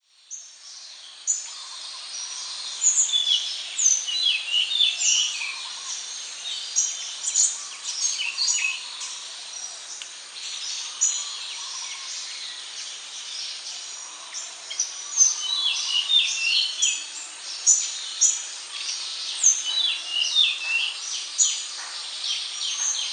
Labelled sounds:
Hainan Blue Flycatcher (Cyornis hainanus)
- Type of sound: song
- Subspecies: hainanus
- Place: Phnom Penh, Lvea Em, Kandal Province, Cambodia
- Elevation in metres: 10
- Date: 2019-10-28 07:30